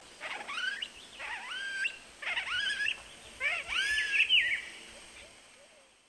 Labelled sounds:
Smooth-billed Ani (Crotophaga ani)
- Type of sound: flight call
- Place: Saül, French Guiana
- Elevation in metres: 220
- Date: 2017-08-27 12:30
- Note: Village of Saül